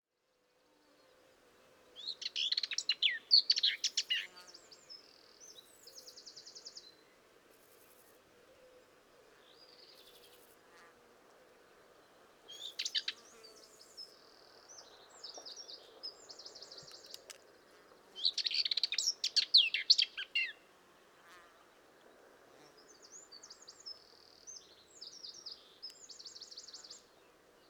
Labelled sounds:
Subalpine Warbler (Sylvia cantillans)
- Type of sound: song
- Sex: male
- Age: adult
- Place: Montes de Toledo (near Hontanar), Toledo, Castile-La Mancha, Spain
- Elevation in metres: 1100
- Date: 2022-05-12 11:30
- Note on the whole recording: Bird perched on a little tree. Habitat: Rocky and high altitude area, with cliffs and mediterranean forest